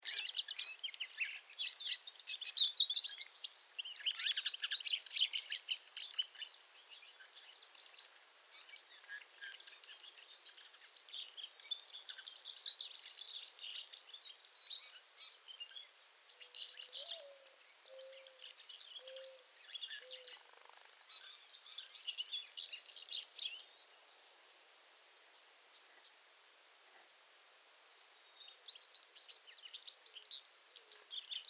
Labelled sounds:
Lawrence's Goldfinch (Spinus lawrencei)
- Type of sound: call, imitation, song, mimicry/imitation
- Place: San Bernardino National Wildlife Refuge, Cochise County, Arizona, United States
- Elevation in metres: 1100
- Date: 2022-02-11 13:08